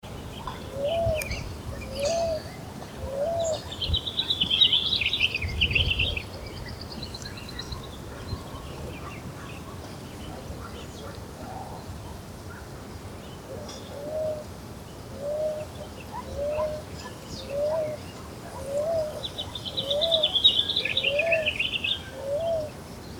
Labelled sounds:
Common Ground Dove (Columbina passerina)
- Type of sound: song
- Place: Parque Estatal Cerro Punhuato, Mexico
- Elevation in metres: 2200
- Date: 2012-05-15 11:30
- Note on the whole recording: Noise filtered. Subtropical shrubland/Eucalyptus plantation